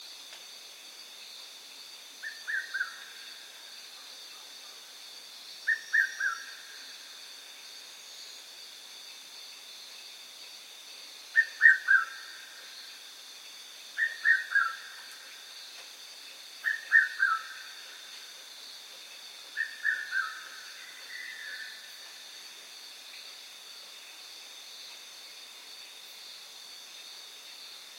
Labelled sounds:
Red-chested Cuckoo (Cuculus solitarius)
- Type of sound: song
- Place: Mullers Mountain Lodge, Lushoto, Tanga Region, Tanzania
- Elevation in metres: 1600
- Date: 2018-12-17 03:30
- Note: Zoom H6 EM-172